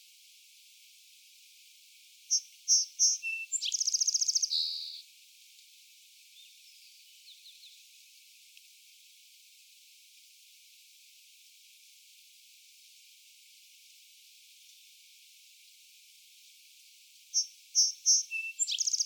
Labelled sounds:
Song Sparrow (Melospiza melodia)
- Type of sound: song